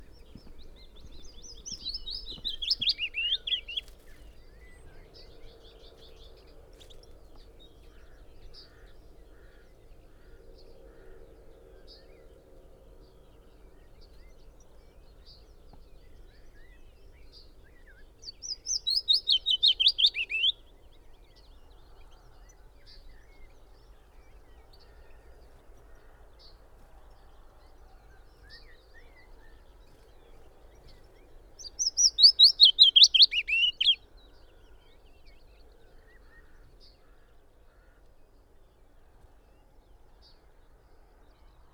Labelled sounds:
Willow Warbler (Phylloscopus trochilus)
- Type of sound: song
- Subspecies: trochilus
- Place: Ryedale District, (near Weaverthorpe), North Yorkshire, England, United Kingdom
- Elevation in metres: 100
- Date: 2020-04-17 07:27